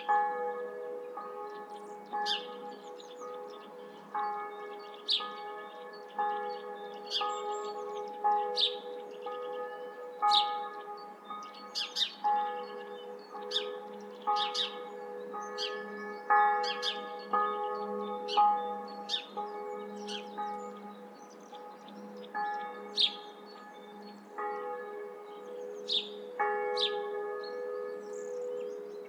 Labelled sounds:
House Sparrow (Passer domesticus)
- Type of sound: call